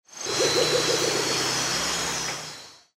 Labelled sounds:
Band-bellied Owl (Pulsatrix melanota)
- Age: adult
- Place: Mochilo Hostal, Pueblo Viejo, Mocoa, Putumayo, Colombia
- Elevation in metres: 700
- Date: 2021-12-16 18:00